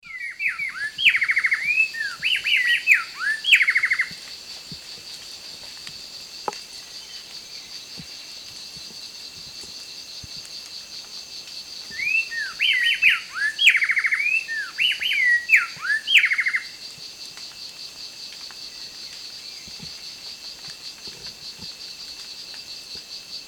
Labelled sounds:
Black-throated Wren (Pheugopedius atrogularis)
- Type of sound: call
- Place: Refugio Bartola, Nicaragua
- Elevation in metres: 100
- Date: 2011-03-18